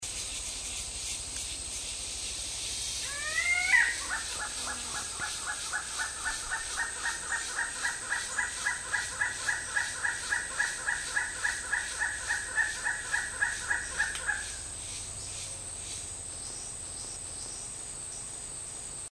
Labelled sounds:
Grey-headed Kite (Leptodon cayanensis)
- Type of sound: song
- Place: Bosque Ripario Rio Bodoquero - Vd San Jorge; Morelia, Caquetá, Colombia
- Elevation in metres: 240
- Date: 2021-11-21 11:00